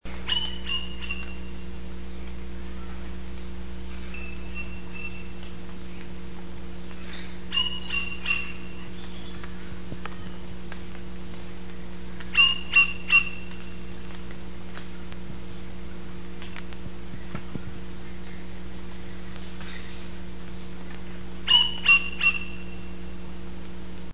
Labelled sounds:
Ochre-backed Woodpecker (Celeus ochraceus)
- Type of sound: song
- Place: Serra de Baturité, Ceará, Brazil
- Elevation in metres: 800
- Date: 2005-09-04 07:30